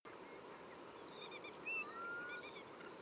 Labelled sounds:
Bar-tailed Godwit (Limosa lapponica)
- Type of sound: flight call
- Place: Sainte-Marie-du-Mont, Manche, Normandie, France
- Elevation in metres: 0
- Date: 2020-09-21 14:30